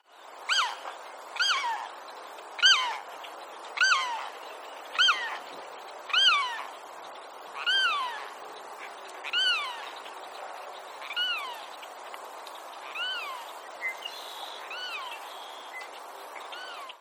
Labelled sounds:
Limpkin (Aramus guarauna)
- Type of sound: song
- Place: Loxahatchee NWR, Palm Beach County, Florida, United States
- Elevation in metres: 10
- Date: 2016-04-26 17:12
- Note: Limpkin pair sitting in cypress swamp along boardwalk. Then they flew off at eye level calling